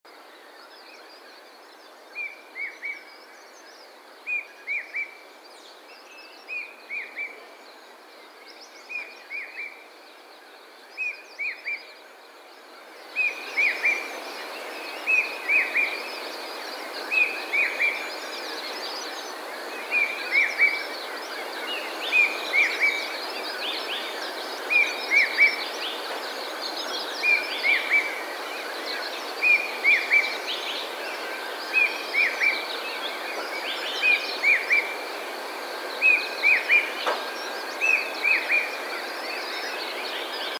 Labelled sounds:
Dark Hawk-Cuckoo (Hierococcyx bocki)
- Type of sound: song
- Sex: male
- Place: Ranau, Bahagian Pantai Barat, Sabah, Malaysia
- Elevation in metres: 1500
- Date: 2010-09-19